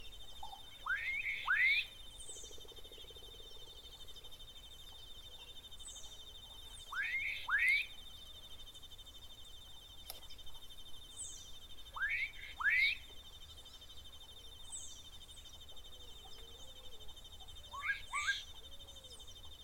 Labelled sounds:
Black-capped Donacobius (Donacobius atricapilla)
- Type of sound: call
- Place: Botucatu, São Paulo, Brazil
- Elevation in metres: 850
- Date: 2018-05-10 05:30